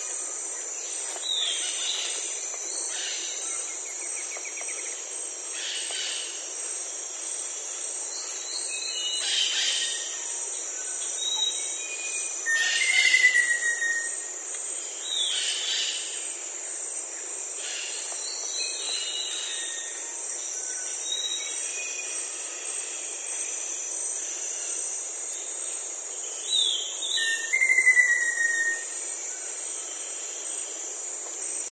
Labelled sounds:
Black-faced Antthrush (Formicarius analis)
- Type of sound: song